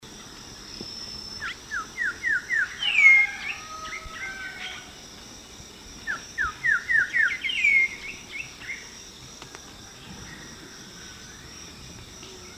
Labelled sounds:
Blue-grey Saltator (Saltator coerulescens)
- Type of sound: song
- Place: Reserva Extrativista Alto Juruá. Foz do Breu, Brazil
- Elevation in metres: 240
- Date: 1999-09-12 06:58
- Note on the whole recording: edge of terra firme forest